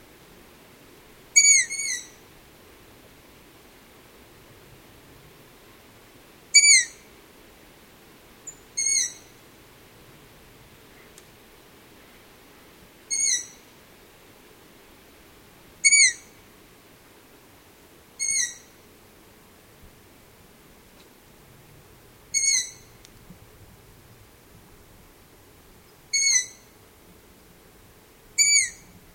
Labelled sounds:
Long-eared Owl (Asio otus)
- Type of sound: begging call